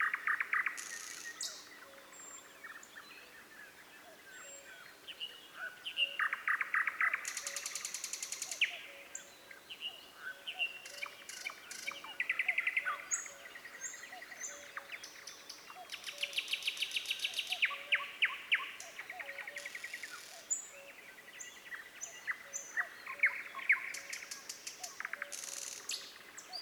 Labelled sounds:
Thrush Nightingale (Luscinia luscinia)
- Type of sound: song